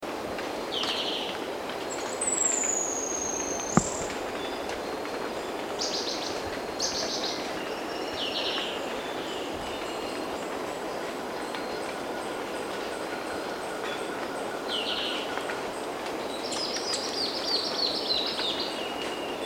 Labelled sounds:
Golden-crowned Spadebill (Platyrinchus coronatus)
- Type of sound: song
- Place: Novo Progresso, State of Pará, Brazil
- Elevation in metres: 260
- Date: 2019-06-18 07:30